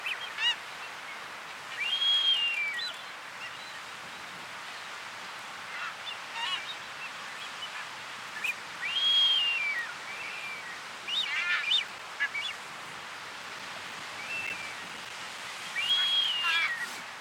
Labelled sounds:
Nazca Booby (Sula granti)
- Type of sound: call, song
- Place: Punta Suarez, San Cristobal, Islas Galápagos, Ecuador
- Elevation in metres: 0
- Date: 2022-10-30 10:00